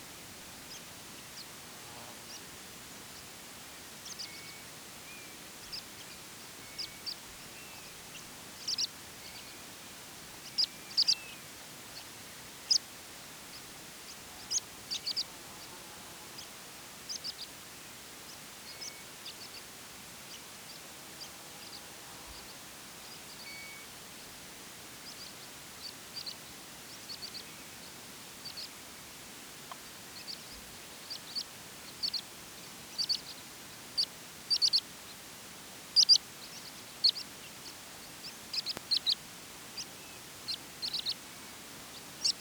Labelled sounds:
Meadow Pipit (Anthus pratensis)